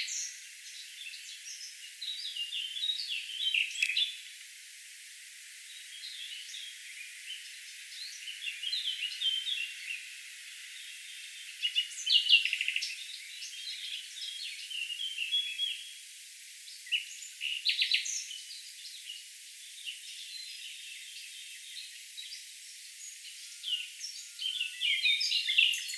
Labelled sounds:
Common Nightingale (Luscinia megarhynchos)
- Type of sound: song